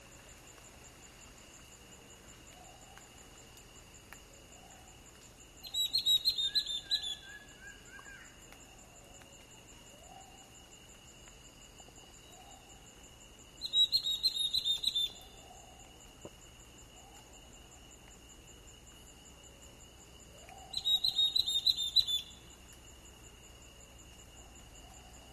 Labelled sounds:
Ferruginous-backed Antbird (Myrmoderus ferrugineus)
- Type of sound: song
- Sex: male
- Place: Brownsberg Natuurpark, Brokopondo, Suriname
- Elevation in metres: 480
- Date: 2012-12-01 08:45
- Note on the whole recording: Distance to mic. 4m. Natural song from ground